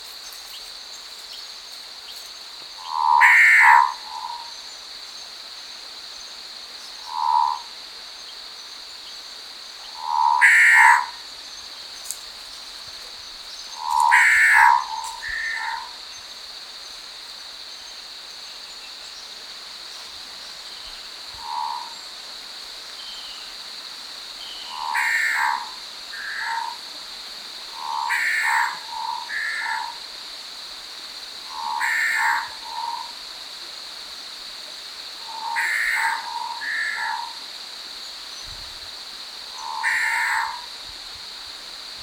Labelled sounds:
East Coast Boubou (Laniarius sublacteus)
- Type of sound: call, song
- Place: Amani Mountain Reserve, Tanga, Tanzania
- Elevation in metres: 1100
- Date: 2019-04-06 09:00
- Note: not sure if it is the song or the call